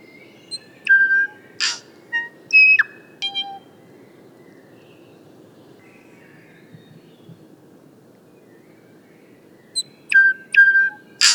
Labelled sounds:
Tui (Prosthemadera novaeseelandiae)
- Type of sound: song